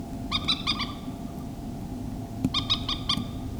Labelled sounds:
Common Moorhen (Gallinula chloropus)
- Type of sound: nocturnal flight call
- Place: Arrondissement de Morlaix (near Lanhouarneau), Finistère, Bretagne, France
- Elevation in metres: 90
- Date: 2023-02-20 04:00